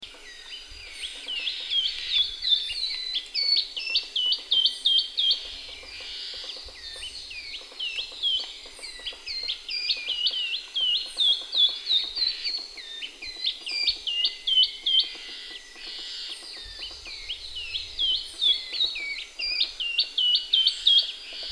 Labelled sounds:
Long-winged Antwren (Myrmotherula longipennis)
- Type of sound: call, song
- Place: Pacajá, Pará, Brazil
- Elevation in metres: 100
- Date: 2017-06-13 06:30